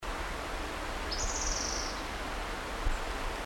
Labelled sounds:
Yellow-bellied Chat-Tyrant (Silvicultrix diadema)
- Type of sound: song
- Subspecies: gratiosa
- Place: Finca La Selva (Quebrada San Jose), sobre Toche, Cajamarca, Tolima, Colombia
- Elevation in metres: 2742
- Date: 1998-08-19 07:51